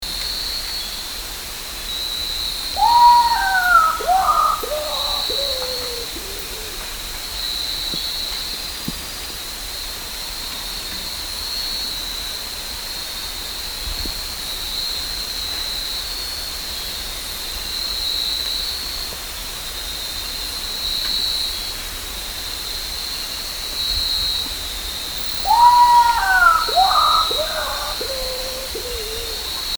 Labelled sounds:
Common Potoo (Nyctibius griseus)
- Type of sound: song
- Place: Manuripi, Departamento de Pando, Bolivia
- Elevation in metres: 260
- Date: 2019-08-21 05:38
- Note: a bit an atypical song, I have shortened the interval which was about a minute